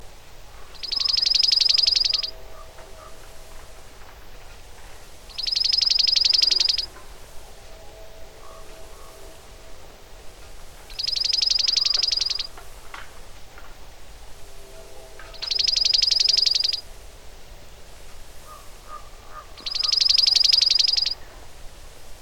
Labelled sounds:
Dark-eyed Junco (Junco hyemalis)
- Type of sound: song
- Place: Golden gate SP, CO, United States
- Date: 1998-04-05 07:00
- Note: ID certainty 100%. (Archiv. tape 75 side B track 9 seq. A)